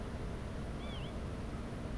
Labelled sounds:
Northern Lapwing (Vanellus vanellus)
- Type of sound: nocturnal flight call
- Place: Marki, powiat wołomiński, mazowieckie, Poland
- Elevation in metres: 80
- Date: 2020-02-24 23:00